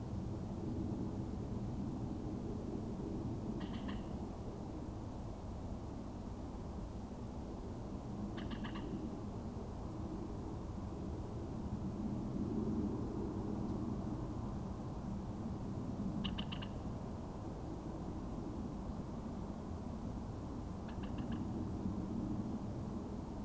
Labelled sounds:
Common Moorhen (Gallinula chloropus)
- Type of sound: nocturnal flight call
- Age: adult
- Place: Great Britain (near Huddersfield), West Yorkshire, England, United Kingdom
- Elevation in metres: 150
- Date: 2024-04-08 02:11